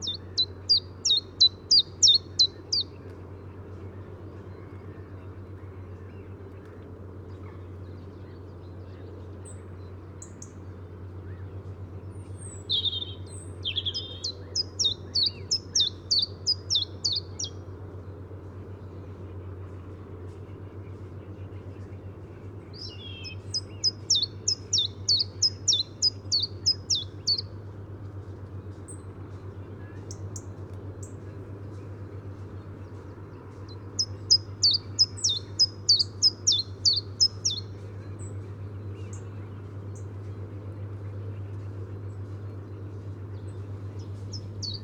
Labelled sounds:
Common Chiffchaff (Phylloscopus collybita)
- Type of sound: song